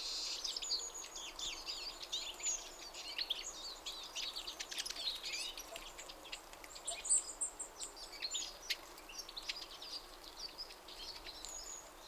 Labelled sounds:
Eurasian Siskin (Spinus spinus)